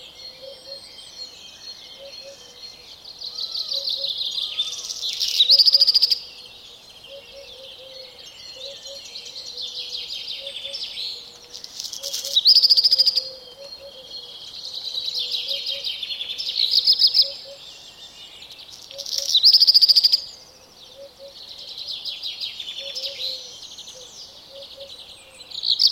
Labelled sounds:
Black Redstart (Phoenicurus ochruros)
- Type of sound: song